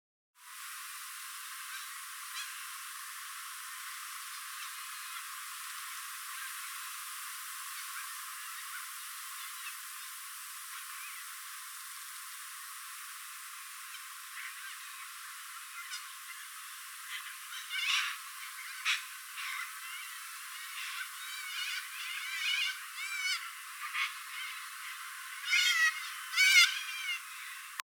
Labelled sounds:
Long-billed Corella (Cacatua tenuirostris)
- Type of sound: call
- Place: Lake Monger, Town of Cambridge, Western Australia, Australia
- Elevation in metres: 10
- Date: 2020-12-21 16:30
- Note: Recording not modified significantly, apart from some removal of background noise (i.e. traffic, wind etc.). Four birds perched in trees, calling. Weather very clear (cloud cover 0%) and warm